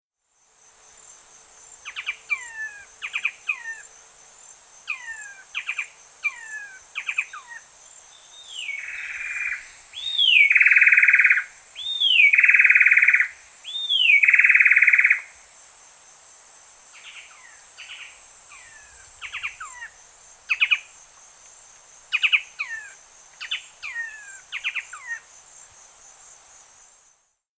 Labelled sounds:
Coraya Wren (Pheugopedius coraya)
- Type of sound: song
- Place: ACTS Explornapo, Loreto, Peru
- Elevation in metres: 120
- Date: 2010-07-24 16:00